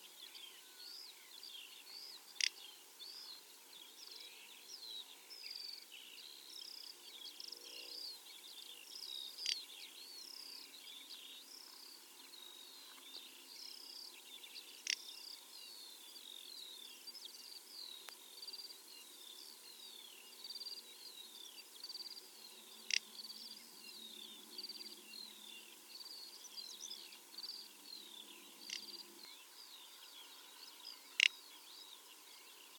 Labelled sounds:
Little Bustard (Tetrax tetrax)
- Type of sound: song